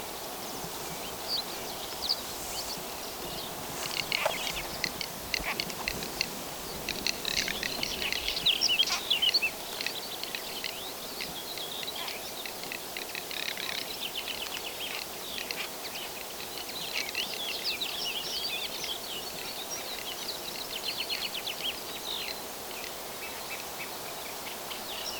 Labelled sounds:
Garganey (Spatula querquedula)
- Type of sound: flight call
- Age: adult
- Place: Skals, Viborg Municipality, Central Denmark Region, Denmark
- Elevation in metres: 0
- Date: 2021-05-30 09:00